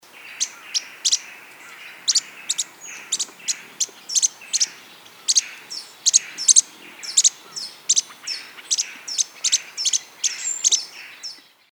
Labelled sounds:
Pallid Spinetail (Cranioleuca pallida)
- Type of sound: call
- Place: Road to Pedra do Baú, Campos do Jordão, SP, Brazil
- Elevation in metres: 1400
- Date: 2002-04-04 07:12